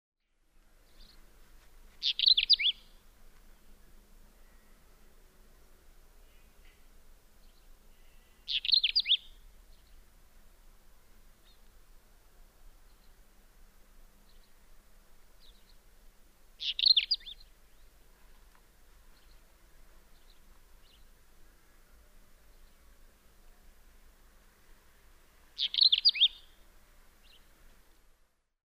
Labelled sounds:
Pied Wheatear (Oenanthe pleschanka)
- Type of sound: song
- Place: Kanshengel, Kazakhstan
- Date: 2023-05-24 16:00